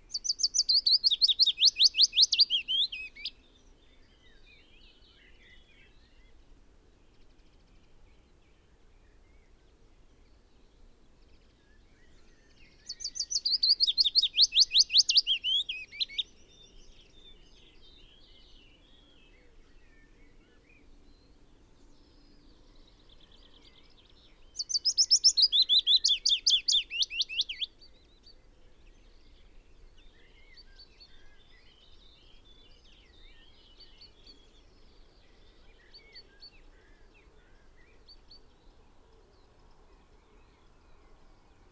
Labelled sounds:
Willow Warbler (Phylloscopus trochilus)
- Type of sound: song